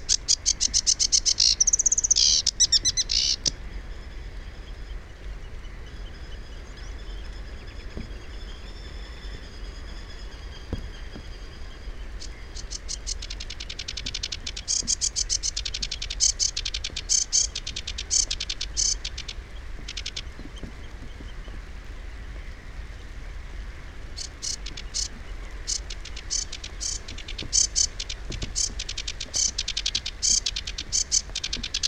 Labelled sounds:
Sedge Warbler (Acrocephalus schoenobaenus)
- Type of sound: song